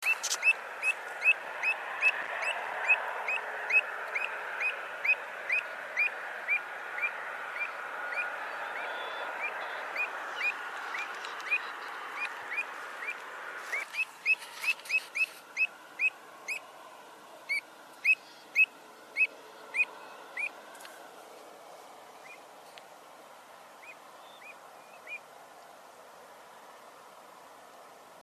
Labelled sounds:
Pied Avocet (Recurvirostra avosetta)
- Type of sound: call
- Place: PN Ria Formosa--salinas do Ramalhete (near Faro), Faro, Faro, Portugal
- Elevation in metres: 0
- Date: 2019-08-20 18:28
- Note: Airport noise